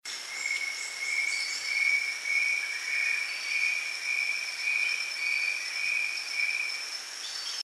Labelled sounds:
Little Tinamou (Crypturellus soui)
- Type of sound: subsong
- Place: Estação Ecológica de Murici, Murici, Alagoas, Brazil
- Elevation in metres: 540
- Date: 2007-12-09 6:32
- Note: DCB 598-13g